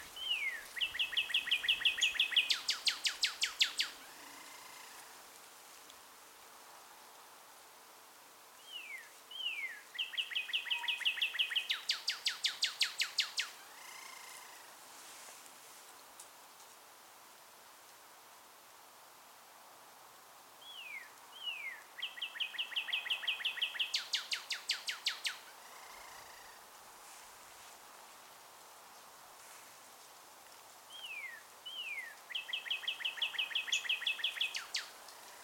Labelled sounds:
Northern Cardinal (Cardinalis cardinalis)
- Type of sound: song
- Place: Lamar Community College Woods, Prowers Co., Colorado, United States
- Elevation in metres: 1100
- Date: 2019-02-09 12:33
- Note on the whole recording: Six song bouts here. Note how each bout consists of two "cheer!" notes, followed by the "birdy!" notes, followed by the "laser tag," and then a strange song element: a soft chatter, rather like that of a mammal. I'd never knowingly heard that fourth element in the song of a cardinal. Shorter cuts, of two and one song bouts, are here: XC456486, XC456487